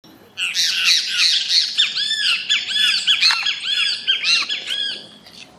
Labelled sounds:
Great Kiskadee (Pitangus sulphuratus)
- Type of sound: song
- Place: Santa Rita do Novo Destino, Goiás, Chácara Jayrson, Brazil
- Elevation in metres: 500
- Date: 2018-06-29 10:05